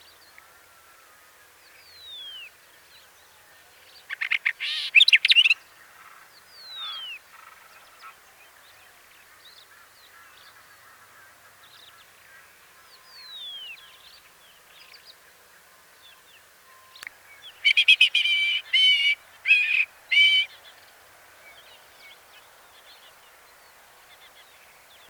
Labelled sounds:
Capped Wheatear (Oenanthe pileata)
- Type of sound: song